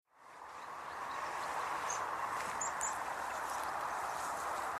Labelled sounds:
Meadow Pipit (Anthus pratensis)
- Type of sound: alarm call
- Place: São Vicente, Braga, Portugal
- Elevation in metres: 190
- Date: 2020-01-10 11:25
- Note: Town noise